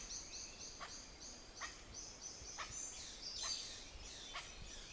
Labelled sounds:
Montezuma Oropendola (Psarocolius montezuma)
- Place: TCU Research Station, Costa Rica
- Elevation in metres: 700
- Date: 2011-03-19 06:20
- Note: barking calls, secondary forest